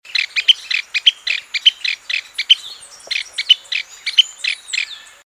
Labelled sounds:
Yellow Tyrannulet (Capsiempis flaveola)
- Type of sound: song?
- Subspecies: cerula
- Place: Caño Colorado, Monagas, Venezuela
- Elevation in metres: 20
- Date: 2009-03-17